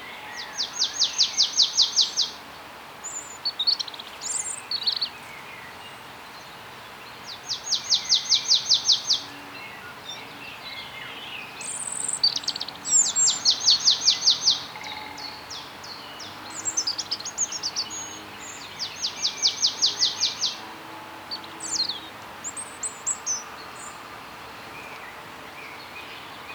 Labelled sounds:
Marsh Tit (Poecile palustris)
- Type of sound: song